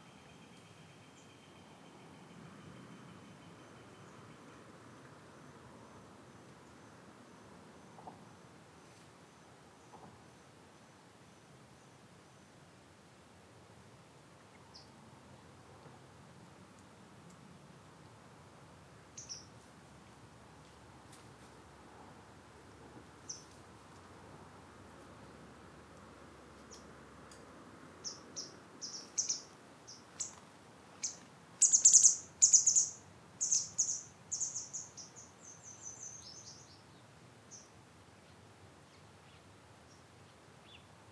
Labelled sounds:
Grey Wagtail (Motacilla cinerea)